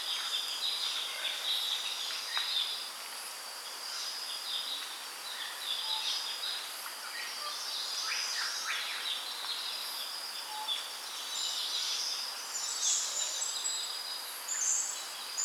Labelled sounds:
Brown-winged Starling (Aplonis grandis)
- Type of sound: call